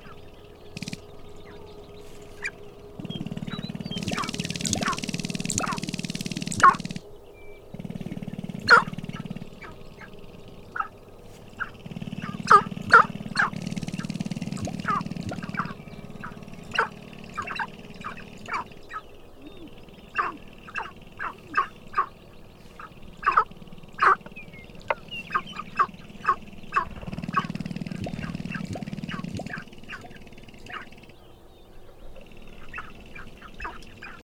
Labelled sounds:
Sharp-tailed Grouse (Tympanuchus phasianellus)